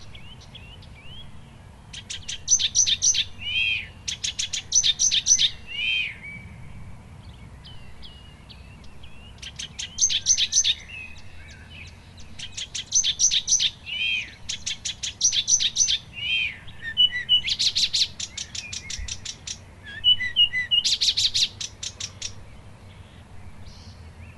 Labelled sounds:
Blyth's Reed Warbler (Acrocephalus dumetorum)
- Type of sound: song